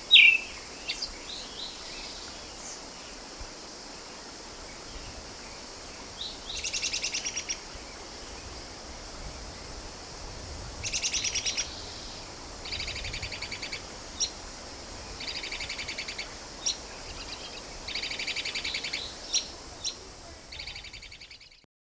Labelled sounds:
American Robin (Turdus migratorius)
- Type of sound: song